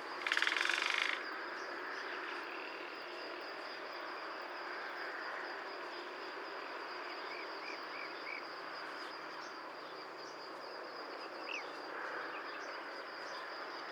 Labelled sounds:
Sind Woodpecker (Dendrocopos assimilis)
- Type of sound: drumming